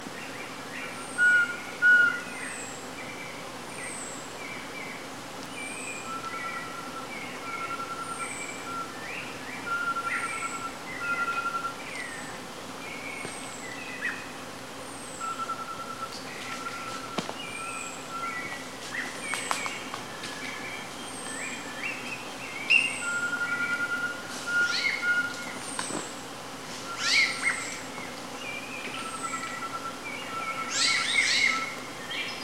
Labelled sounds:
Tamaulipas Pygmy Owl (Glaucidium sanchezi)
- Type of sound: song, long song
- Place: Rancho El Cielo, Tamaulipas 1000 -, Mexico
- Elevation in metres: 1500
- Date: 2000-06-04 16:00